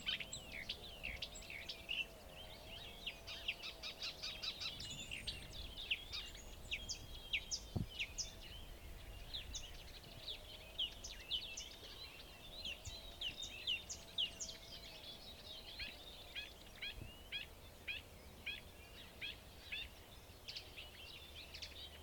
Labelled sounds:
Marsh Warbler (Acrocephalus palustris)
- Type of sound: song